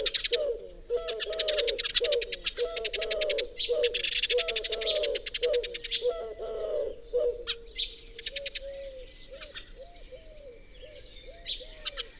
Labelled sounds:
Eurasian Tree Sparrow (Passer montanus)
- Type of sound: song
- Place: Ryedale District (near Helperthorpe), North Yorkshire, England, United Kingdom
- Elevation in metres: 80
- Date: 2011-04-11 06:03